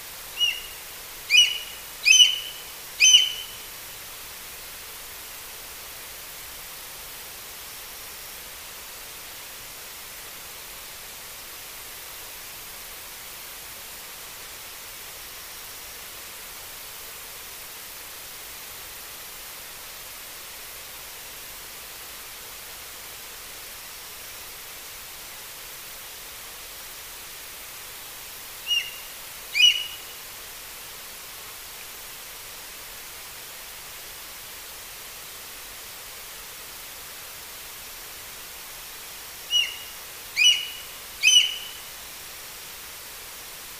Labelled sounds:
Black-and-white Hawk-Eagle (Spizaetus melanoleucus)
- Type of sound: call